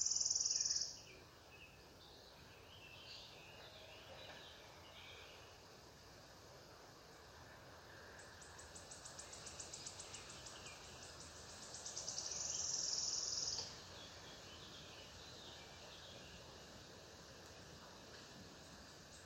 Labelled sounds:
Wood Warbler (Phylloscopus sibilatrix)
- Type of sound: song